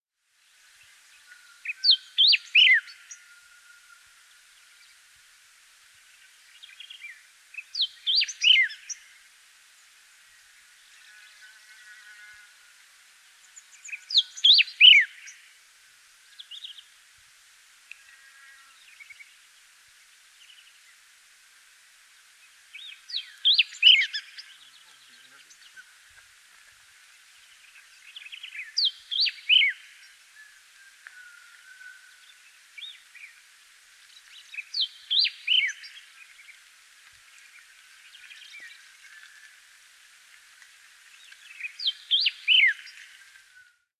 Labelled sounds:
Golden-billed Saltator (Saltator aurantiirostris)